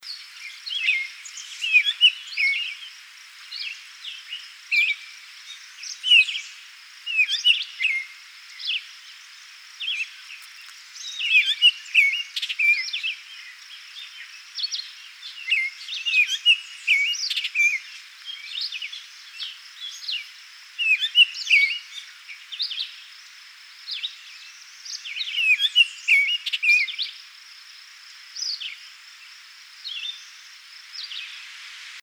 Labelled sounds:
Baltimore Oriole (Icterus galbula)
- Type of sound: call, song
- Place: United States Delaware Water Gap area, Warren Co., NJ, United States
- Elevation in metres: 130
- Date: 2012-05-13 11:40